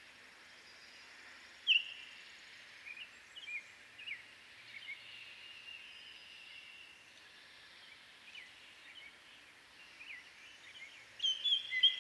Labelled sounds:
Baltimore Oriole (Icterus galbula)
- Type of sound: song